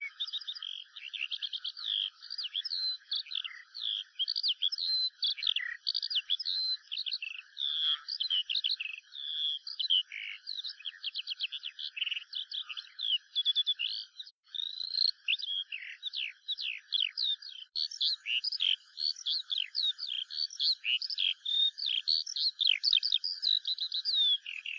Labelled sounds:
Eurasian Skylark (Alauda arvensis)
- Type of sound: song
- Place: Chézery-Forens, Ain, Rhone-Alpes, France
- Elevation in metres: 1700
- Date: 2013-07-02 10:30